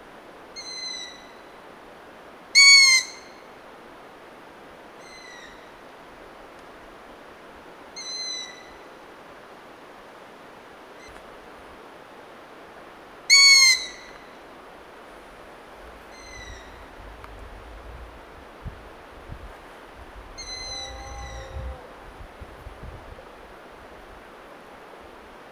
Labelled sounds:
Long-eared Owl (Asio otus)
- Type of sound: begging call